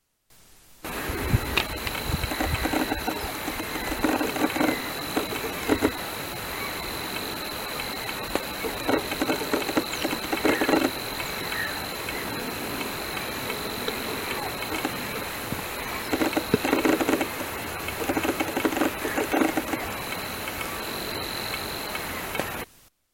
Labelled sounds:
Savi's Warbler (Locustella luscinioides)
- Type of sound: song
- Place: Sjöryd, Dättern, Västra Götalands län, Sweden
- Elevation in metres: 50
- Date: 2019-04-30 21:00